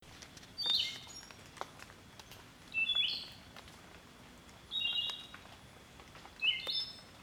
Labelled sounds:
Andean Solitaire (Myadestes ralloides)
- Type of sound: song
- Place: Reserva La Guapante, Colombia
- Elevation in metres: 2200
- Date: 2017-10-23 08:00